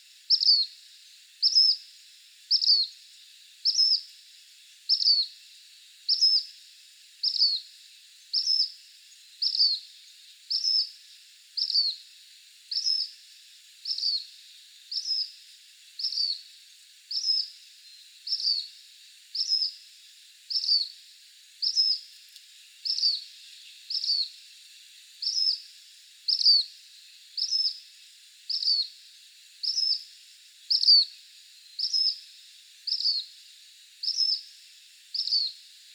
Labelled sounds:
Black Phoebe (Sayornis nigricans)
- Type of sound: dawn song